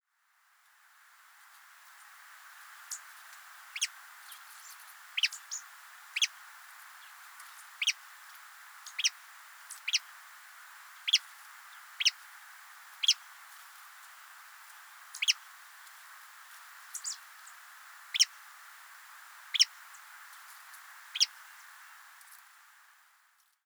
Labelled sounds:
Many-colored Rush Tyrant (Tachuris rubrigastra)
- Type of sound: call
- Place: Tranque La Cadellada, Batuco, Región Metropolitana, Chile
- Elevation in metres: 480
- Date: 2023-06-12 08:00